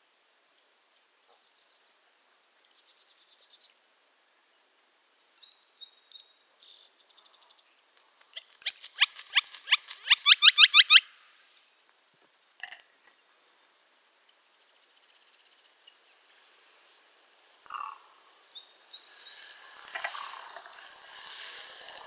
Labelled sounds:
Great-tailed Grackle (Quiscalus mexicanus)
- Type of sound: call, song
- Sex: male, uncertain
- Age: adult
- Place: Río Hardy below Rancho Mil, Baja California, Mexico
- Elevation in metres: 1
- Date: 2021-05-20 15:14
- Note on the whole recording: adult male 5 m up on a salt cedar, joined by another male and briefly a female; subspecies: potentially a mix of invading forms